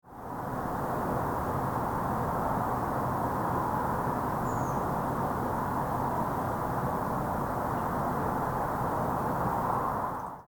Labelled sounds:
Redwing (Turdus iliacus)
- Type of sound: nocturnal flight call
- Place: Pihlajamäki, Helsinki, Uusimaa, Finland
- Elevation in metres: 40
- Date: 2019-10-27 03:30